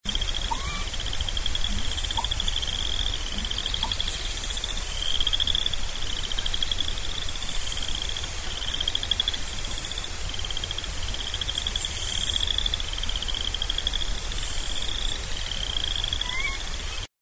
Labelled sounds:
Sora (Porzana carolina)
- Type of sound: song
- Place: Foam Lake No. 276 (near Margo), Division No. 10, Saskatchewan, Canada
- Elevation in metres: 550
- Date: 2013-05-19 03:00
- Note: Unusual variant on the typical upslurred "duweep" whistles. Uploaded by Ian Cruickshank